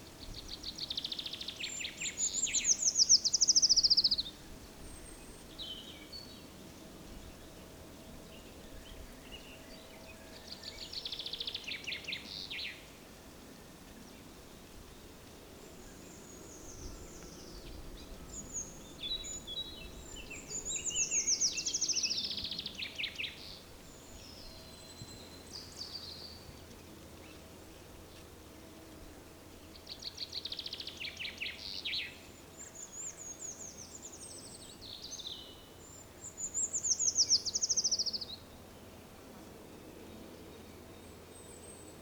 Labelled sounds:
Eurasian Treecreeper (Certhia familiaris)
- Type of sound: song